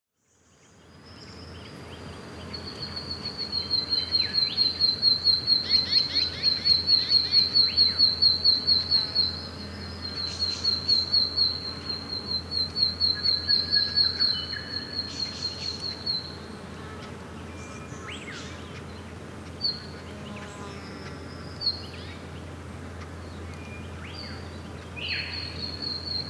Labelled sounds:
Black-headed Honeyeater (Melithreptus affinis)
- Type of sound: call
- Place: Lune River, Huon Valley Council, Tasmania, Australia
- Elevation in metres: 50
- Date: 2020-11-18 18:00